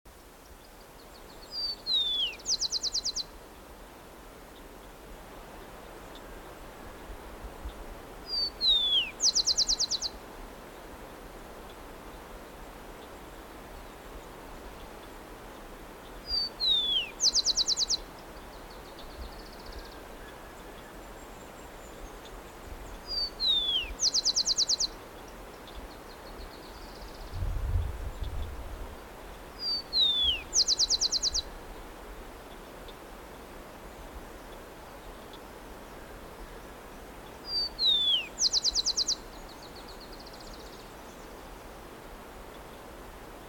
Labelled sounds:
Rufous-collared Sparrow (Zonotrichia capensis)